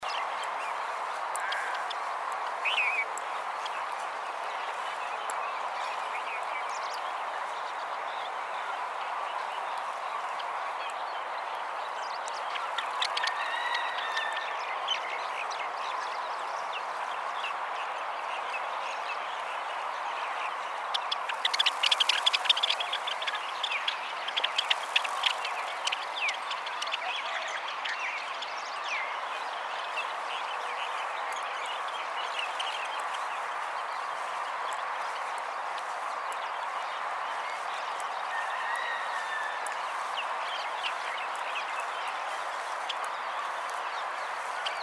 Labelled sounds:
Java Sparrow (Padda oryzivora)
- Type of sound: call
- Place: United States-, United States
- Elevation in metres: 0
- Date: 2014-04-06 06:30
- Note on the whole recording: This recording is currently restricted. Explain this. Vocalizations (including the whiny note near beginning) of a group of about 25 birds in a flock foraging on mowed grass of park. The flock flew, vocalizing, as I approached them